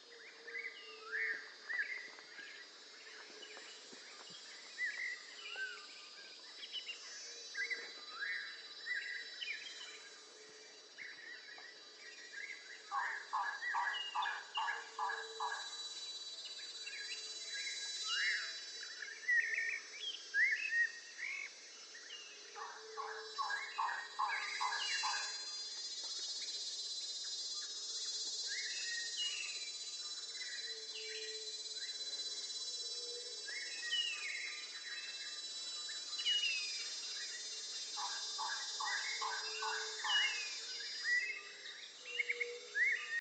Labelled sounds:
Elegant Trogon (Trogon elegans)
- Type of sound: song